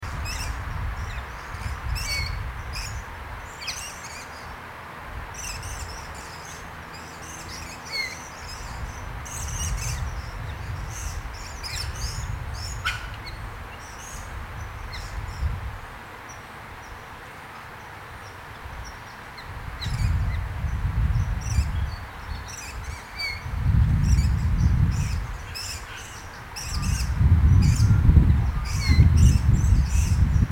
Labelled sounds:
Purple-crowned Lorikeet (Parvipsitta porphyrocephala)
- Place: Werribee Treatment Plant, Victoria, Australia
- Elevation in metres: 0
- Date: 2021-02-28 10:00
- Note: Several birds calling from high in trees